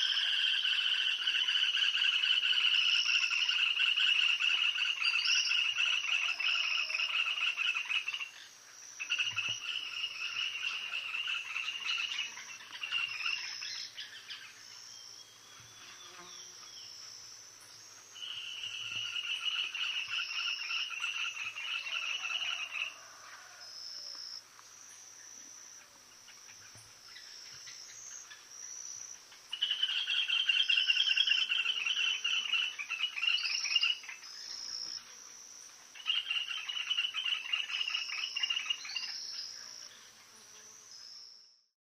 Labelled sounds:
Russet-crowned Crake (Rufirallus viridis)
- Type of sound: Song